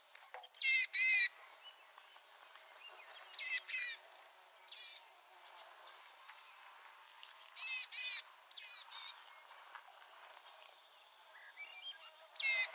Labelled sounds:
Boreal Chickadee (Poecile hudsonicus)
- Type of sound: call